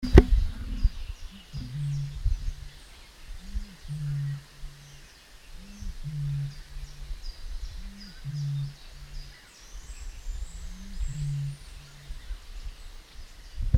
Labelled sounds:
Eurasian Bittern (Botaurus stellaris)
- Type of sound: song
- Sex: male
- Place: Gmina Milicz (near Stawno), milicki, Województwo dolnośląskie, Poland
- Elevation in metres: 110
- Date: 2016-05-10 03:30